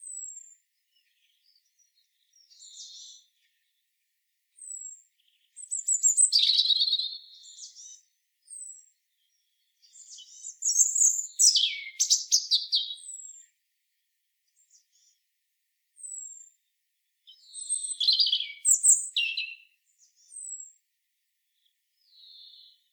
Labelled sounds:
European Robin (Erithacus rubecula)
- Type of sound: song